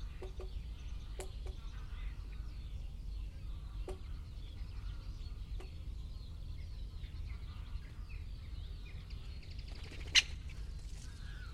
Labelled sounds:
Great Spotted Woodpecker (Dendrocopos major)
- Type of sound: call